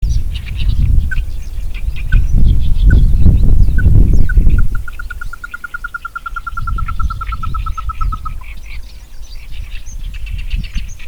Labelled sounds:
Ruddy-breasted Crake (Zapornia fusca)
- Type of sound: call, song
- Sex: male
- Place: Khasan, Khasanskiy rayon, Primorskiy kray, Russian Federation
- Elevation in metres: 30
- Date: 2015-05-27 15:00